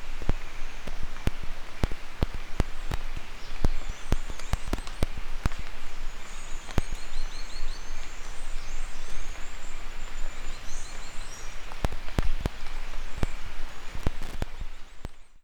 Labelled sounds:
Barred Becard (Pachyramphus versicolor)
- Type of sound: song